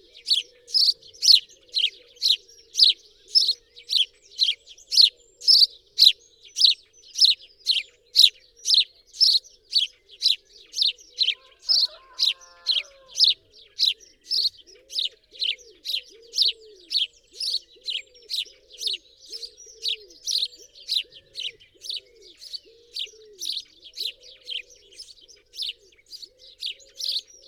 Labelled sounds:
House Sparrow (Passer domesticus)
- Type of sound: song